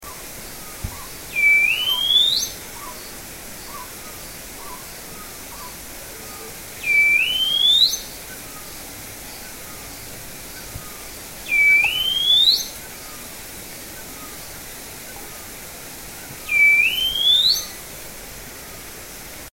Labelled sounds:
Blue-winged Laughingthrush (Trochalopteron squamatum)
- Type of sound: song
- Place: Morong, Bhutan
- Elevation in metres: 2200
- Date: 2011-05-04 6:36